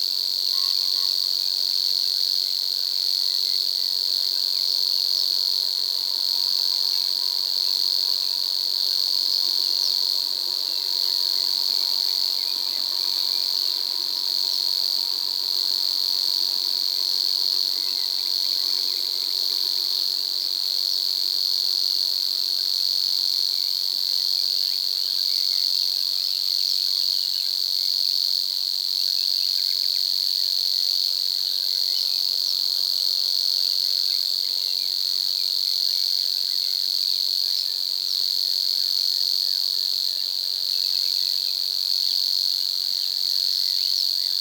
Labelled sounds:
Savi's Warbler (Locustella luscinioides)